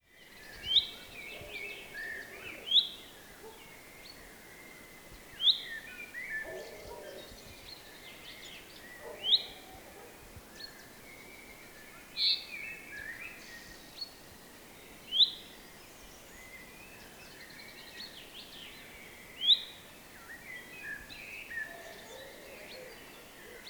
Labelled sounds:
Common Chaffinch (Fringilla coelebs)
- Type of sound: call
- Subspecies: coelebs
- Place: Marnaves, Tarn, Occitanie, France
- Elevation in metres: 460
- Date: 2017-04-16 20:15